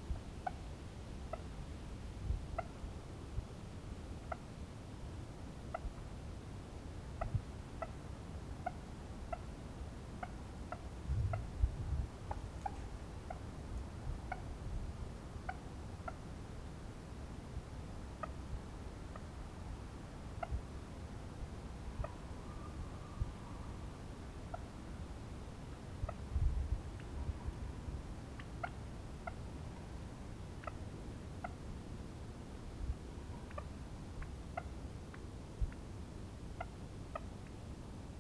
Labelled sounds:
Wild Turkey (Meleagris gallopavo)
- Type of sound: call